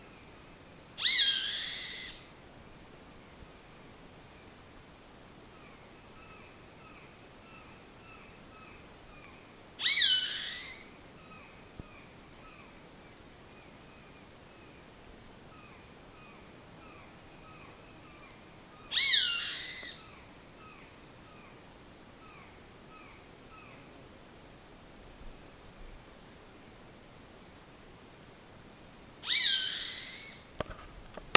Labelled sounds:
Roadside Hawk (Rupornis magnirostris)
- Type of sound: call
- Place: Camino Vigia Chico, Quintana Roo, Mexico
- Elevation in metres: 10
- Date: 2017-01-17 17:00
- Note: ID confirmed as Roadside Hawk